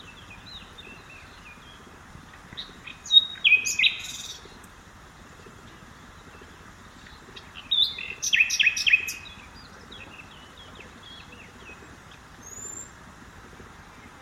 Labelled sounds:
Common Nightingale (Luscinia megarhynchos)
- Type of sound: song
- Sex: male
- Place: Sítio de Cabanas, São Vicente, Braga, Braga, Portugal
- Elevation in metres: 150
- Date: 2021-06-23 10:18